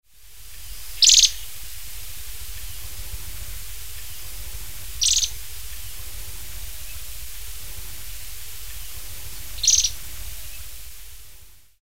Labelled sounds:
Ochre-breasted Foliage-gleaner (Anabacerthia lichtensteini)
- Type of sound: song
- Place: PN Iguazu, Misiones, Argentina